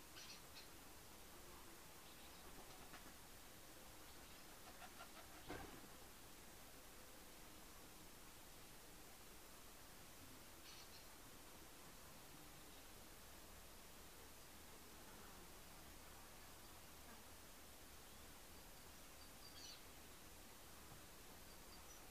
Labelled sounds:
Lesser Kestrel (Falco naumanni)